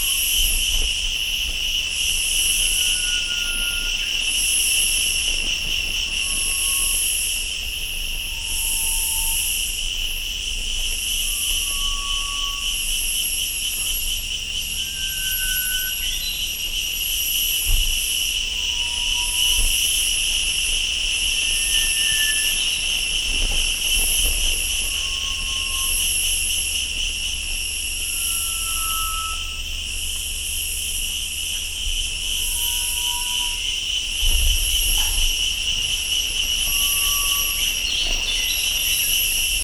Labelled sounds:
Palau Bush Warbler (Horornis annae)
- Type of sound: song